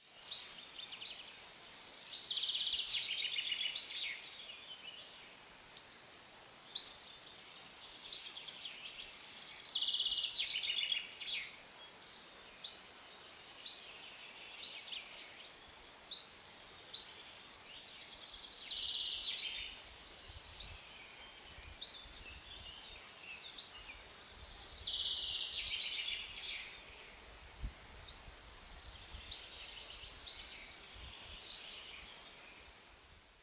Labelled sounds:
Coal Tit (Periparus ater)
- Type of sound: call
- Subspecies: ater
- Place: Haut-Jura, Gex, Ain, France
- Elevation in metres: 1300
- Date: 2014-06-16 10:30